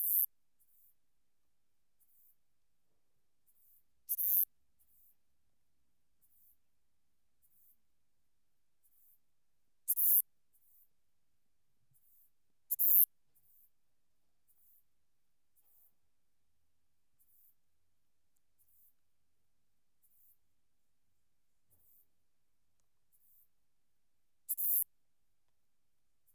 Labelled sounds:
Ephippiger diurnus
- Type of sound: calling song